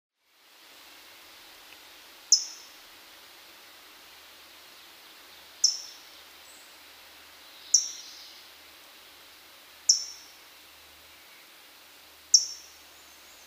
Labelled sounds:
Hooded Warbler (Setophaga citrina)
- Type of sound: call
- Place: Mammoth Cave National Park, Kentucky, United States
- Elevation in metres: 280
- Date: 2013-05-23 11:41